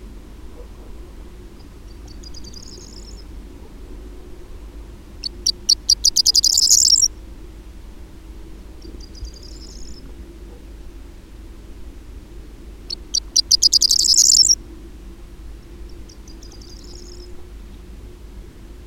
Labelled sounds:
Corn Bunting (Emberiza calandra)